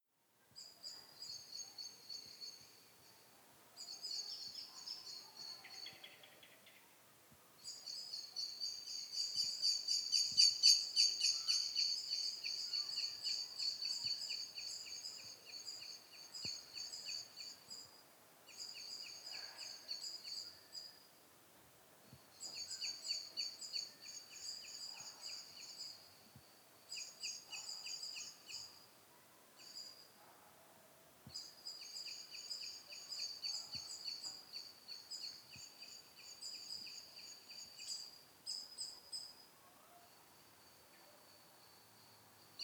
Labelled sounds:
Common Blackbird (Turdus merula)
- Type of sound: alarm call, flight call
- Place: Santa Maria, Mato Santo Espírito(near Tavira), Tavira, Faro, Portugal
- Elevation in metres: 30
- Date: 2020-03-21 18:59
- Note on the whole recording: Recorder: Zoom H1n External Microphone: BOYA BY-MM1 Editing: Audacity (High-pass filter 250Hz/6dB, sound normalized to -3dB)